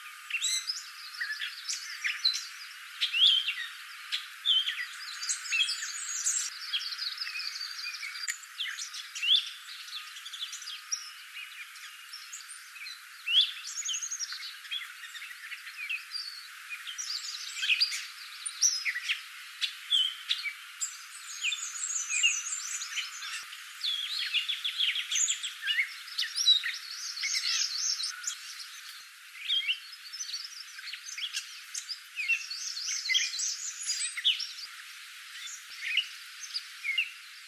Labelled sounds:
Grey Catbird (Dumetella carolinensis)
- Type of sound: song
- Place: 1, Charlotte (near Charlotte), Mecklenburg, North Carolina, United States
- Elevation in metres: 190
- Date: 2013-04-21 10:00